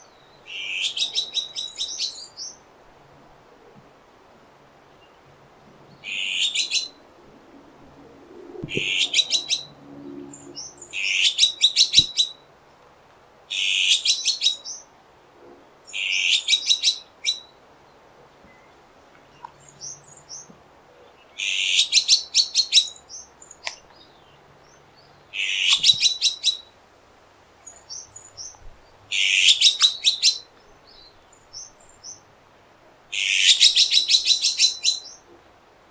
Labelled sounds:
Azure-winged Magpie (Cyanopica cyanus)
- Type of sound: call